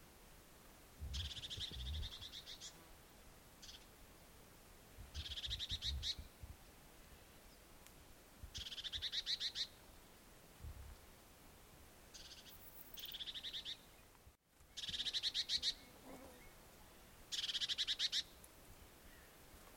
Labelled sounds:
Azure Tit (Cyanistes cyanus)
- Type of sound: call